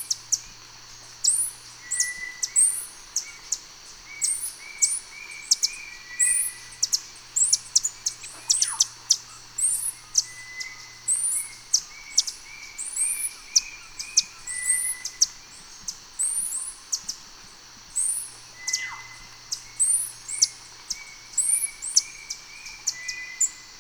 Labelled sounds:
Paradise Tanager (Tangara chilensis)
- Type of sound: call